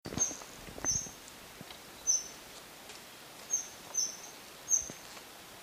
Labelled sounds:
Blue-billed Black Tyrant (Knipolegus cyanirostris)
- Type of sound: song
- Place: Brazil Araponga, Minas Gerais, Brazil
- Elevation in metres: 950
- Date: 2013-06-01 13:00